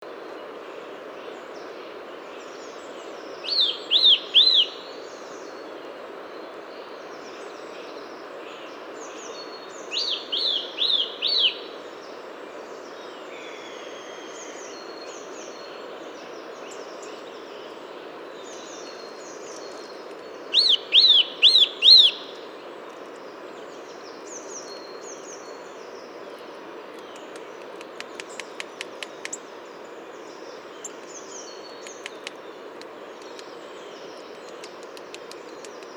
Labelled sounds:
Eurasian Nuthatch (Sitta europaea)
- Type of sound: song
- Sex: male
- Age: adult
- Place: Opoul-Périllos, Pyrénées-Orientales, Languedoc-Roussillon, France
- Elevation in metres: 300
- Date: 2020-03-05 09:30